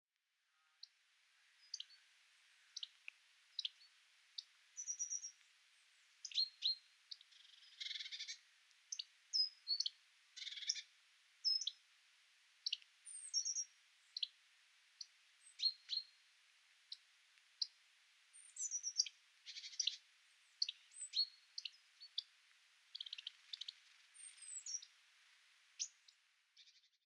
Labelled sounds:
Yellowhammer (Emberiza citrinella)
- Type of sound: call
- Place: West-Terschelling, Terschelling, Friesland, Netherlands
- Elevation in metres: 0
- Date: 2022-01-30 16:40